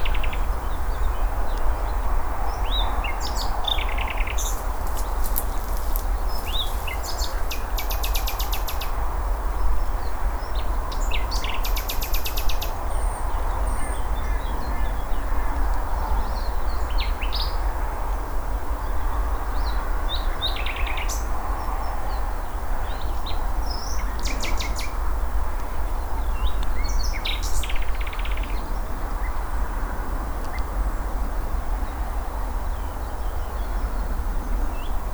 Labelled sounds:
Common Nightingale (Luscinia megarhynchos)
- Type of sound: song